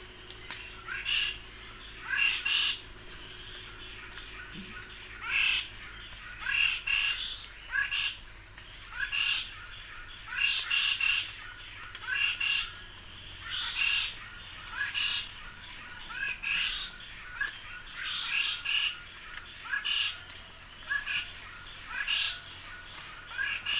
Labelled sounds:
Xavier's Greenbul (Phyllastrephus xavieri)
- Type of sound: call